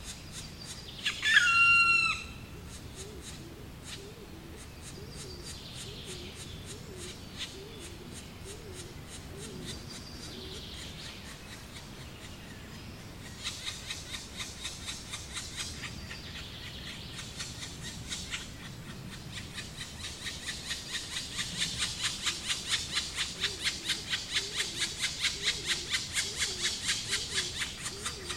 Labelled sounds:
Black Woodpecker (Dryocopus martius)